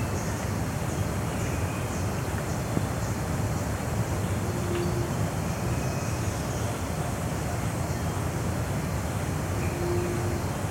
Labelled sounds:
Foothill Schiffornis (Schiffornis aenea)
- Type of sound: song